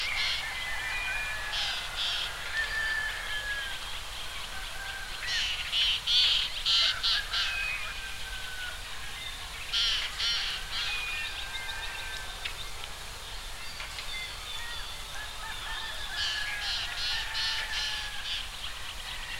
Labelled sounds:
Purplish-backed Jay (Cyanocorax beecheii)
- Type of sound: call
- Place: La Noria Road, Sinaloa, Mexico
- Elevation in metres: 0
- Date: 2002-04-05 06:00
- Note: ID certainty 100%. (Archiv. tape 146 side B track 25 seq. A)